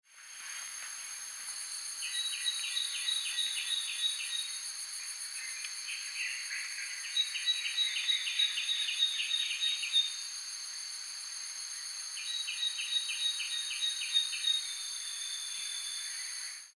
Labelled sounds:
Rwenzori Apalis (Oreolais ruwenzorii)
- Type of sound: song
- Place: Ruhija, Bwindi Impenetrable Forest, Kisoro, Western Region, Uganda
- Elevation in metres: 2400
- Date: 2015-02-25 13:54